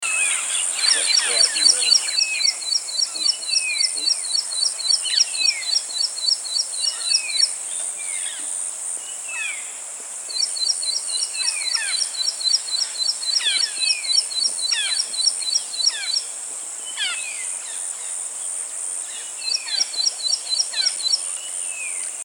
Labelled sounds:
Ashy Prinia (Prinia socialis)
- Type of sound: song
- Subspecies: inglisi
- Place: Kaziranga National Park, Assam, India
- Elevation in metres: 90
- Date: 2013-04-13 09:05